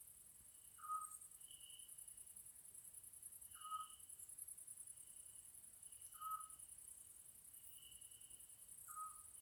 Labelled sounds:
Eurasian Scops Owl (Otus scops)
- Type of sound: song
- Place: Ročko Polje, Općina Buzet, Istarska županija, Croatia
- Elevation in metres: 400
- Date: 2019-07-29 23:00